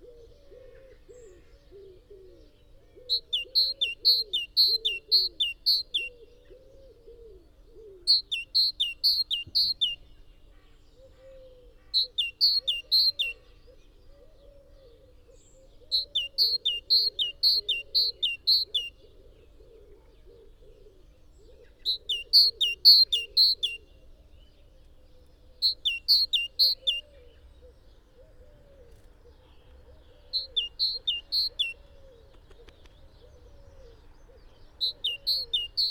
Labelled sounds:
Great Tit (Parus major)
- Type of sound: call